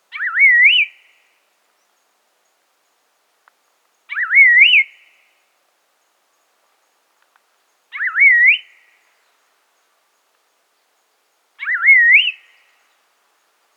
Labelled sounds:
Assam Laughingthrush (Trochalopteron chrysopterum)
- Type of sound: song